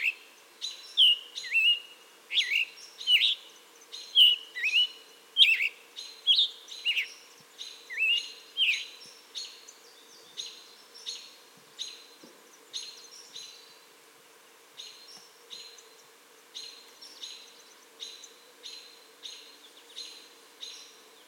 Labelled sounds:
Scarlet Tanager (Piranga olivacea)